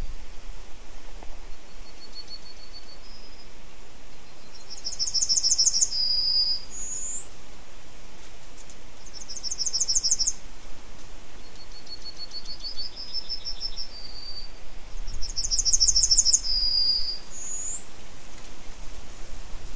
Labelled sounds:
Yellowhammer (Emberiza citrinella)
- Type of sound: song